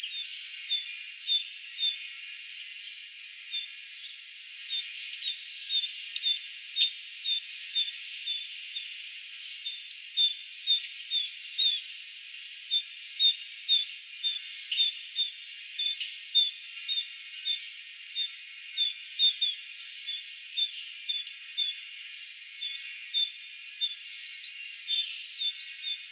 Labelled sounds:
Great Tit (Parus major)
- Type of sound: song
- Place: Augsburg, Vogelmauer 13, Germany
- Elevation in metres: 480
- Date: 2016-01-06 09:30